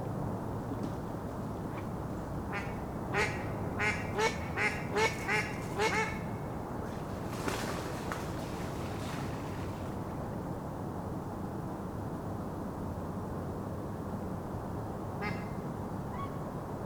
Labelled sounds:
Mallard (Anas platyrhynchos)
- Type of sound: autumn call